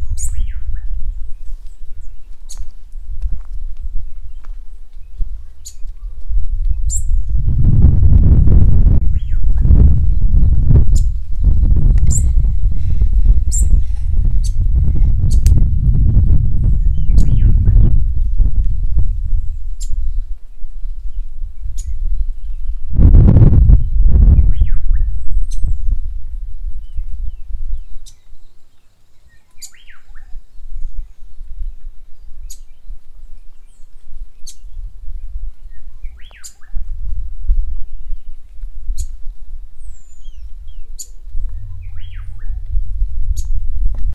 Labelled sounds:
Metallic-green Tanager (Tangara labradorides)
- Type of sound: call